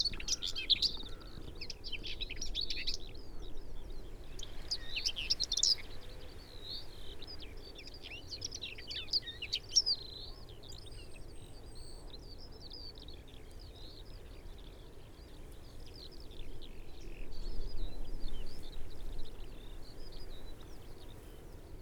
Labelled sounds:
Common Whitethroat (Curruca communis)
- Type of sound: song
- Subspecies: communis
- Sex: male
- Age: adult
- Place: Ryedale District (near Helperthorpe), North Yorkshire, England, United Kingdom
- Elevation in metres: 80
- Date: 2021-06-05 05:40